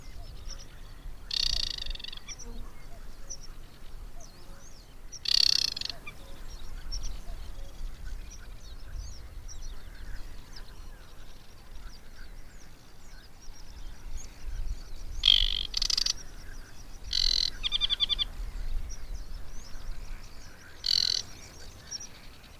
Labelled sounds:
Aquatic Warbler (Acrocephalus paludicola)
- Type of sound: song
- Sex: male
- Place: Lawki Swamp, Biebrzanski NP, Gmina Trzcianne (near Stójka), moniecki, podlaskie, Poland
- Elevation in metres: 100
- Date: 2017-05-19 06:00